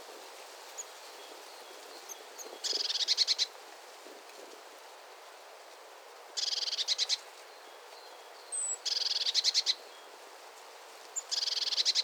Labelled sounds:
Eurasian Blue Tit (Cyanistes caeruleus)
- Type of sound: call, song
- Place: Gemeinde Schlins (near Schlins), Feldkirch, Vorarlberg, Austria
- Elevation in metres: 550
- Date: 2021-02-22 10:20
- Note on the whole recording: unattended recording, from 9:30 - 11:30, very windy, garden, tree with "very interesting" hollow for a nest site (last year nest site of a Marsh Tit), this year Marsh Tit, Blue Tit and Great Tit come to see